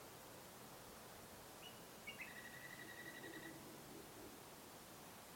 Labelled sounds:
Little Grebe (Tachybaptus ruficollis)
- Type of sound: flight call, nocturnal flight call
- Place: Bidasoaldea (near Hondarribia), Gipuzkoa, Euskadi, Spain
- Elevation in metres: 10
- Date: 2021-04-22 23:30